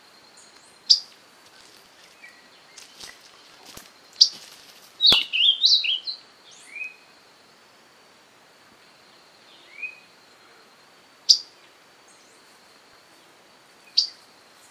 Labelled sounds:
Blackish-blue Seedeater (Amaurospiza moesta)
- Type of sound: call, song
- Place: Santa Rita do Novo Destino, Goiás, Chácara Jayrson, Brazil
- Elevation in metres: 500
- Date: 2022-06-18 7:49